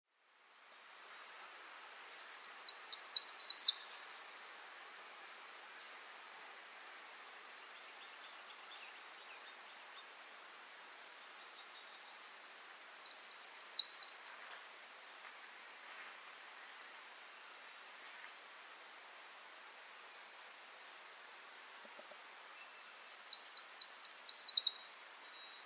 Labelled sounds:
Nashville Warbler (Leiothlypis ruficapilla)
- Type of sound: song
- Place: Réserve faunique des Laurentides (Lac Faguet), Charlevoix, Québec, Canada
- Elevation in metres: 650
- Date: 2016-05-14 09:26
- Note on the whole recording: One individual singing from the top of a tree at forest edge. Habitat: mature coniferous forest